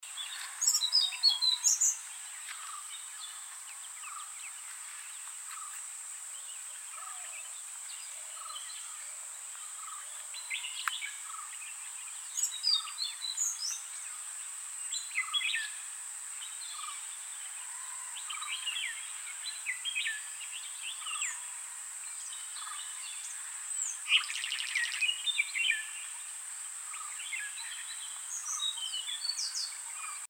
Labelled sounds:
Tickell's Blue Flycatcher (Cyornis tickelliae)
- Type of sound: song
- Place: Bondla Wildlife Sanctuary, North Goa, Goa, India
- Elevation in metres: 320
- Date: 2017-12-13 12:30
- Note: Songs at 0:0.4, 0:12 and 0:28